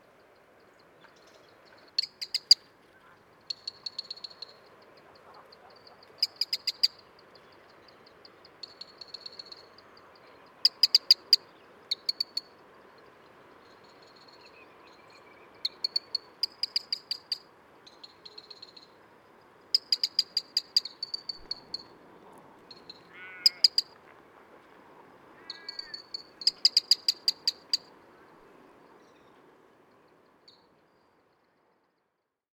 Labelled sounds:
Subdesert Brush Warbler (Nesillas lantzii)
- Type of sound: call
- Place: Anakao Ocean Lodge, Madagascar
- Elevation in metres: 10
- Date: 2015-11-06 16:48